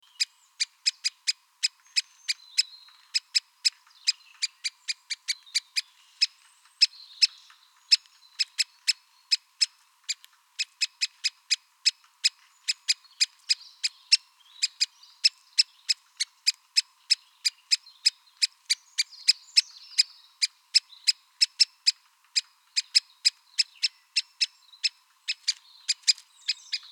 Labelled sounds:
Lesser Spotted Woodpecker (Dryobates minor)
- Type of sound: call
- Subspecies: hortorum
- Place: Forêt de Fontainebleau (near Fontainebleau), Seine-et-Marne, Île-de-France, France
- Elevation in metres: 140
- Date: 2016-02-25 11:30